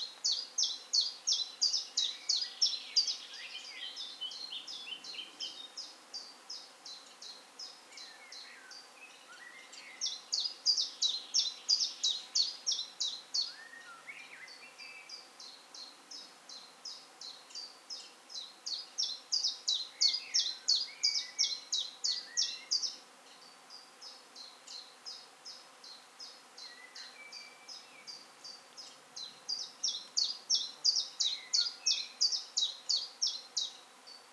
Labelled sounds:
Common Chiffchaff (Phylloscopus collybita)
- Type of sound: song